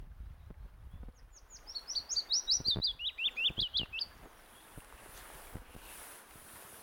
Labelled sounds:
Willow Warbler (Phylloscopus trochilus)
- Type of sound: song
- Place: La Hague, Manche, Normandie, France
- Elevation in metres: 160
- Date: 2021-04-21 11:00